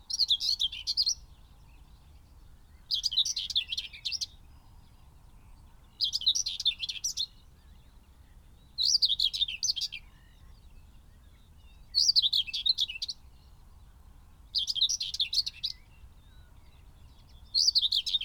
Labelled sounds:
Common Whitethroat (Curruca communis)
- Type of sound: song